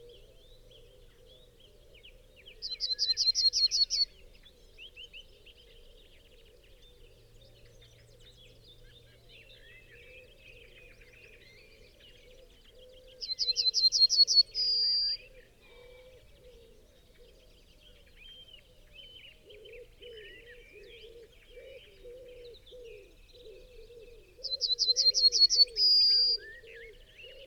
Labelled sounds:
Yellowhammer (Emberiza citrinella)
- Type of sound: song
- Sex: male
- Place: Ryedale District (near Helperthorpe), North Yorkshire, England, United Kingdom
- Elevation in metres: 80
- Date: 2014-04-28 05:37